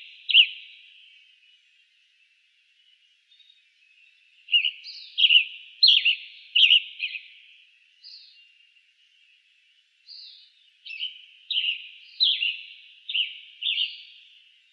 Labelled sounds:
Western Tanager (Piranga ludoviciana)
- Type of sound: song